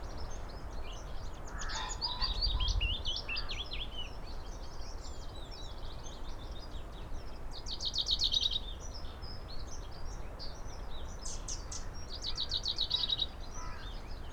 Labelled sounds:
Common Chaffinch (Fringilla coelebs)
- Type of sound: call, song
- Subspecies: coelebs
- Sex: male
- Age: adult
- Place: Ryedale District, (near West Lutton), North Yorkshire, England, United Kingdom
- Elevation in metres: 100
- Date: 2020-04-20 06:21
- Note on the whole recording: Chaffinch song ... call ... xlr SASS to Zoom H5 ... not filtered ... background noise ... SASS wedged in tree crook ... taken from extended recording